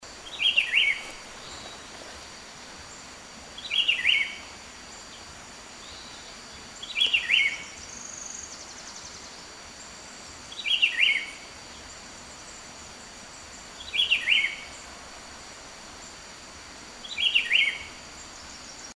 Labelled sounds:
Rufous-browed Peppershrike (Cyclarhis gujanensis)
- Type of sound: song
- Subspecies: cantica
- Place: Granja Villa Luz / Guadalupe, Huila, Colombia
- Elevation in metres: 900
- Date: 2021-03-20 09:00